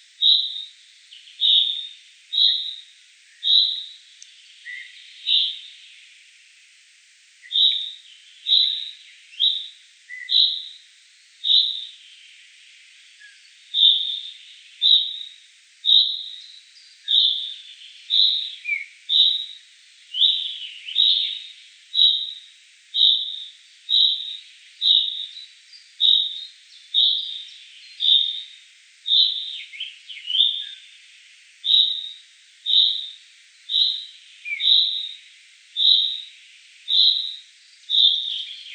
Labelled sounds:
Common Chaffinch (Fringilla coelebs)